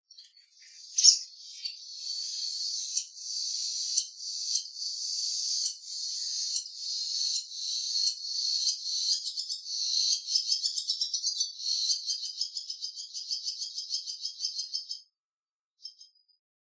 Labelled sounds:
Barn Swallow (Hirundo rustica)
- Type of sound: call
- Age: adult
- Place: TRANSINNE Monument (near Libin), Luxembourg, Wallonie, Belgium
- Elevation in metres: 380
- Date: 2021-05-10 12:00
- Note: Excitement call